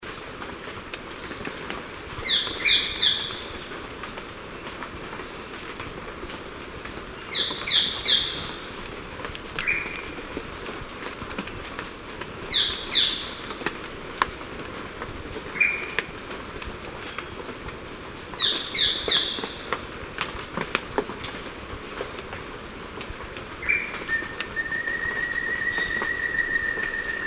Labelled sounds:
Western Woodhaunter (Automolus virgatus)
- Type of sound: song
- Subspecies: assimilis
- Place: Pichincha: Río Guaycuyacu, Ecuador
- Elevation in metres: 775
- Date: 1991-08-26 06:50